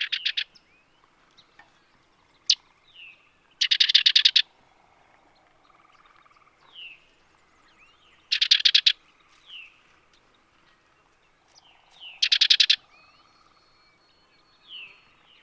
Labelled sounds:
Sedge Wren (Cistothorus stellaris)
- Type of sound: call
- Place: Pietz's Road, Aitkin Co., Minnesota, United States
- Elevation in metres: 380
- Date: 2012-06-03 19:30
- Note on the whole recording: natural vocalizations; calls from a single bird moving low through roadside grass and alders adjacent to an open alder swamp. These calls given in apparent alarm to our presence